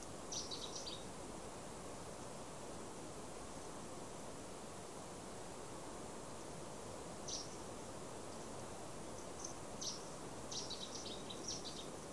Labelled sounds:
Cetti's Warbler (Cettia cetti)
- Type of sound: song